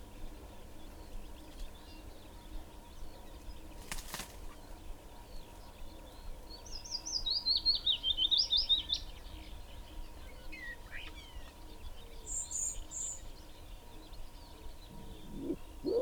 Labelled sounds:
Willow Warbler (Phylloscopus trochilus)
- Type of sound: song